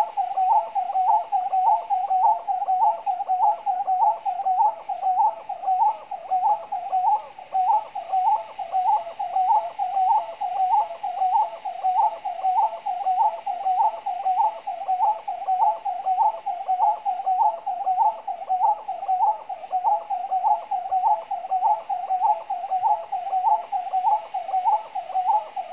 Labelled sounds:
Marbled Wood Quail (Odontophorus gujanensis)
- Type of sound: song